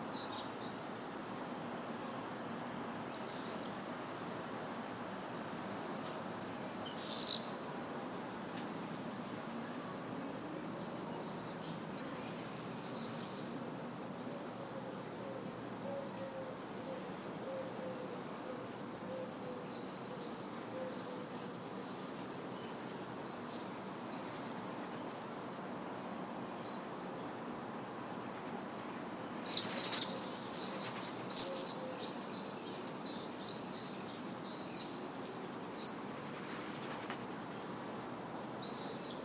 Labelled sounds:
Common Swift (Apus apus)
- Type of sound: call